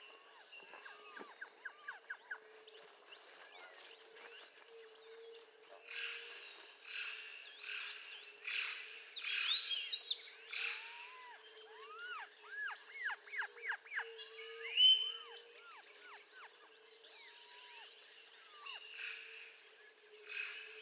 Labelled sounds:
Citreoline Trogon (Trogon citreolus)
- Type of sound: song